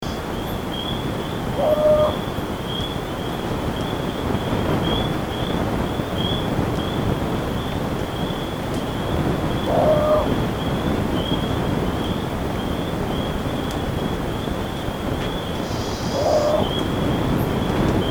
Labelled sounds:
Rufous-banded Owl (Strix albitarsis)
- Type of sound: call
- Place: El Jardin, Peru
- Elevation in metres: 2900
- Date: 2016-10-03 20:30